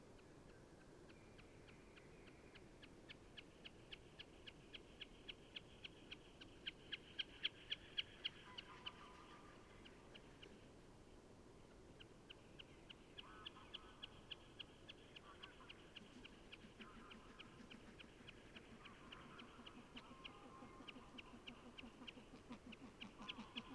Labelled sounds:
Common Snipe (Gallinago gallinago)
- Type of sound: call
- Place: Sandemar, Sweden
- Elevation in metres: 3
- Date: 2012-05-22